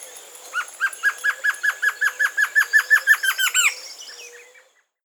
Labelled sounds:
Black-crested Antshrike (Sakesphorus canadensis)
- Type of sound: song
- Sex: male
- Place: Usiacurí, Atlántico, Colombia
- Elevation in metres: 170
- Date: 2018-11-24 06:30